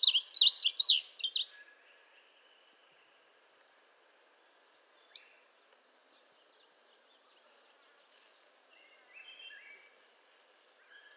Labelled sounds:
Varied Bunting (Passerina versicolor)